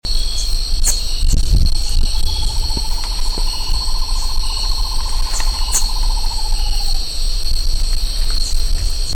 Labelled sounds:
Foothill Screech Owl (Megascops roraimae)
- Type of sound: Song
- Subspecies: napensis
- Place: Ecuador Wildsumaco, 5km NW Guagua Sumaco, Napo, Ecuador
- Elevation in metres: 1300
- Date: 2008-05-21 19:45